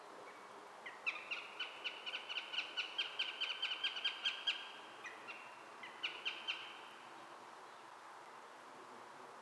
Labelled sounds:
Northern Goshawk (Accipiter gentilis)
- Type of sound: song
- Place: Saint-Léger-en-Yvelines, Yvelines, Île-de-France, France
- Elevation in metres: 130
- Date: 2021-02-13 08:00